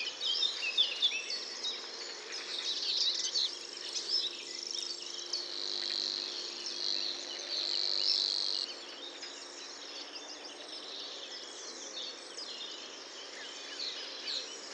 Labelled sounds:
Savi's Warbler (Locustella luscinioides)